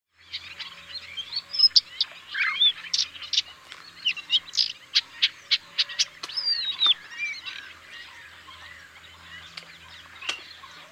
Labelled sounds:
Blyth's Reed Warbler (Acrocephalus dumetorum)
- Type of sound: song
- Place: Keoladeo National Park, Bharatpur, Rajasthan, India
- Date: 2019-04-06 09:30